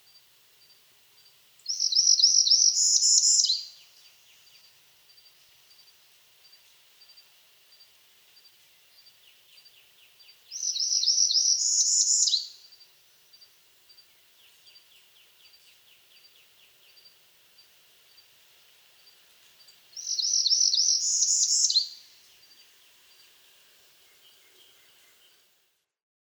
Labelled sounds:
Northern Parula (Setophaga americana)
- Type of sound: song